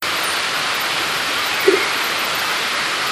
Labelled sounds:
Robust Woodpecker (Campephilus robustus)
- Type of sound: drumming
- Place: Antonina, Parana Pousada Vila Flor Sede Orninthos, Brazil
- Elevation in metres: 70
- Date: 2019-04-18 7:15